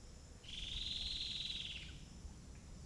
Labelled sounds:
Olivaceous Woodcreeper (Sittasomus griseicapillus)
- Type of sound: song
- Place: Portobelo, Provincia de Colón, Panama
- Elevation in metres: 70
- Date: 2017-09-23 09:00
- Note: ID help please